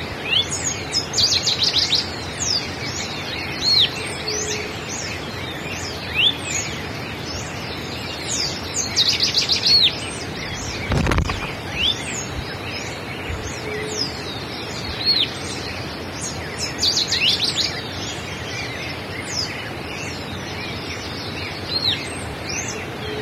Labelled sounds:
Pale-headed Brushfinch (Atlapetes pallidiceps)
- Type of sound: song